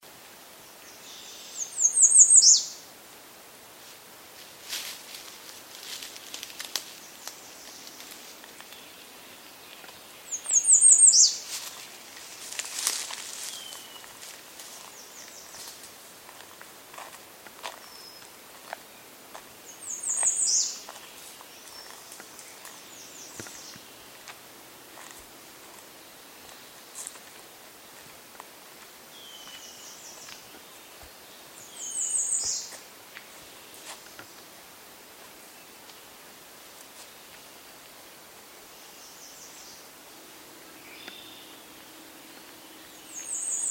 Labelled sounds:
American Redstart (Setophaga ruticilla)
- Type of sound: song
- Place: Bashakill, Sullivan, New York, United States
- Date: 2013-05-27 17:30